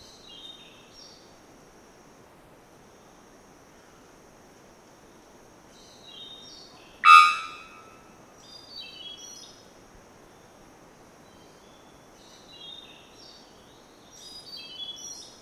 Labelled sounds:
Three-wattled Bellbird (Procnias tricarunculatus)
- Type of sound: song